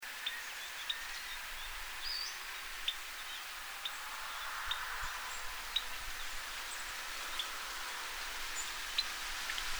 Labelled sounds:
Purple Finch (Haemorhous purpureus)
- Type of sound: call
- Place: Rocky Point Bird Observatory, Metchosin, Vancouver Island, BC, Canada
- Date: 2012-07-31 09:14